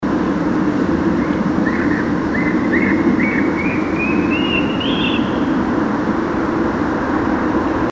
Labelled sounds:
Eurasian Pygmy Owl (Glaucidium passerinum)
- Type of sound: call
- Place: Rude skov, Denmark
- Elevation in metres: 0
- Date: 2011-11-08